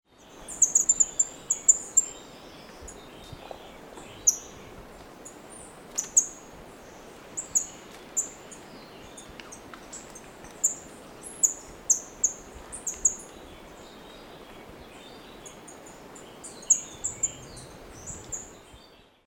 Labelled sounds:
Flame-faced Tanager (Tangara parzudakii)
- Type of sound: call, calls
- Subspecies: parzudakii
- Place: Napo: 'Cabañas San Isidro', 1-2 km SW Cosanga, Ecuador
- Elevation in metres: 2000